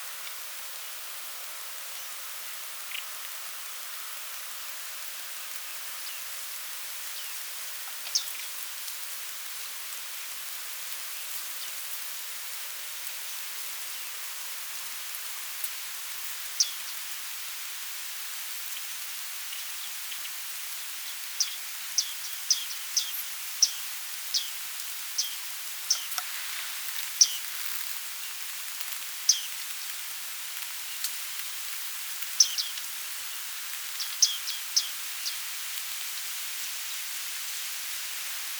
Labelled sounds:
Bearded Reedling (Panurus biarmicus)
- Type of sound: call, flight call
- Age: adult
- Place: Gemeinde Breitenbrunn (near Breitenbrunn), Eisenstadt-Umgebung District, Burgenland, Austria
- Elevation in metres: 120
- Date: 2022-08-03 08:52
- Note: High Pass Filter: 1,5 kHz